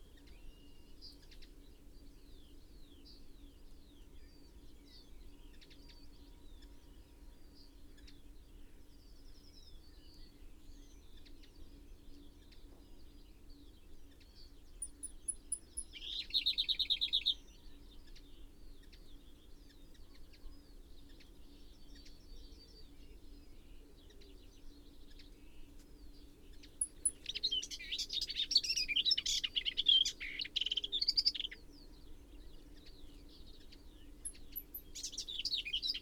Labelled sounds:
Lesser Whitethroat (Curruca curruca)
- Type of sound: song